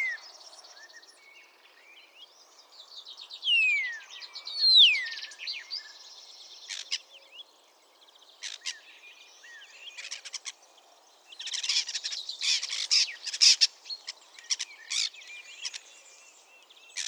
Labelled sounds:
Common Starling (Sturnus vulgaris)
- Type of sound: song